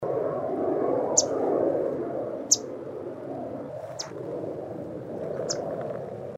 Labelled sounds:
American Yellow Warbler (Setophaga aestiva)
- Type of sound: call
- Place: Jamaica Bay Wildlife Refuge, New York City, United States
- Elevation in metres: 0
- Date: 2014-08-03 08:30